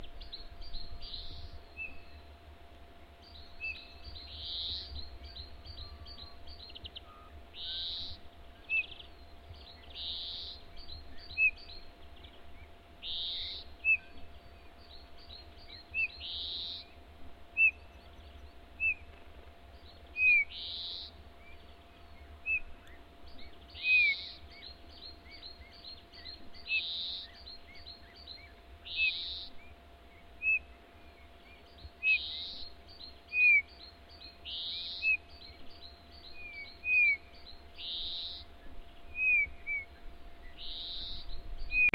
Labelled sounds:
Eurasian Bullfinch (Pyrrhula pyrrhula)
- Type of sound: call
- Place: Norway Hansmyra, Norway
- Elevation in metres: 30
- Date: 2010-03-27 14:00